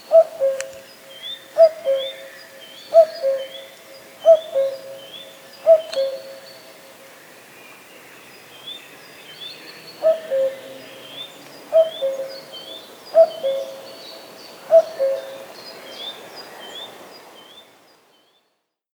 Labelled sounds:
Common Cuckoo (Cuculus canorus)
- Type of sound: song